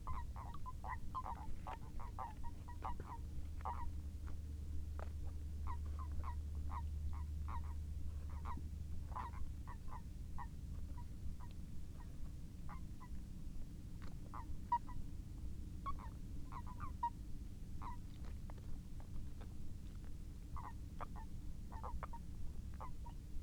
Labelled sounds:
Common Toad (Bufo bufo)
- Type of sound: advertisement call